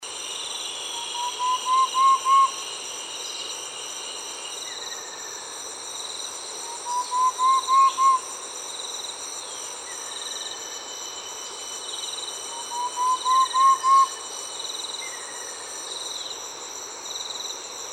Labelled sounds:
Tapajos Antpitta (Myrmothera subcanescens)
- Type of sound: song
- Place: Parque Nacional da Amazônia, Brazil
- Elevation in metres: 90
- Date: 2000-09-08 11:38